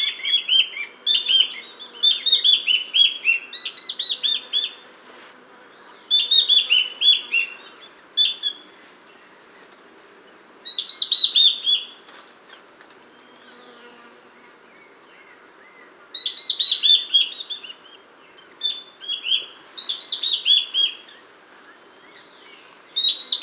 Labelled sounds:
Mountain Wren-Babbler (Gypsophila crassa)
- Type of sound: song